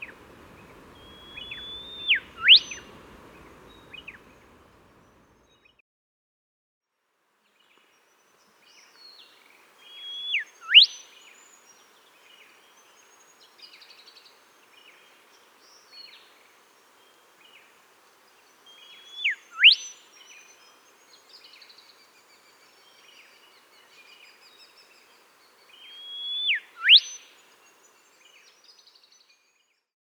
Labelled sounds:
Olive Whistler (Pachycephala olivacea)
- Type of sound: song